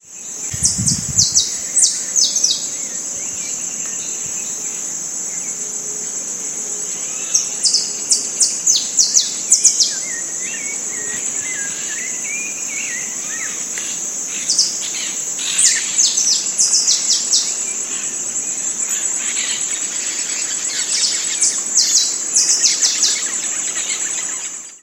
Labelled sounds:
Saffron Finch (Sicalis flaveola)
- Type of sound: song
- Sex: male
- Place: Estação Experimental Lemos Maia, Una, Bahia state, Brazil
- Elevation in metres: 70
- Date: 2014-01-28 10:00
- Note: male sining perched on small tree in open area. is a common species iin this place